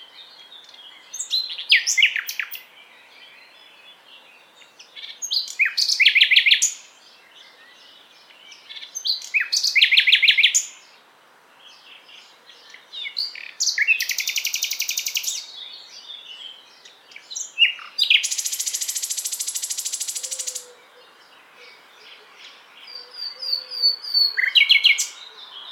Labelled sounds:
Common Nightingale (Luscinia megarhynchos)
- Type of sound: song